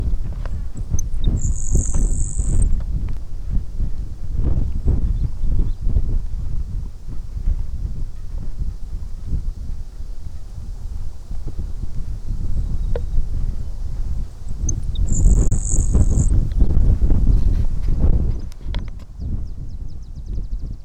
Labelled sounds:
Grasshopper Sparrow (Ammodramus savannarum)
- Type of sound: song
- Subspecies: ammolegus
- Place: Las Cienegas National Conservation Area, Arizona, United States
- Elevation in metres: 1400
- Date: 2018-08-18 13:00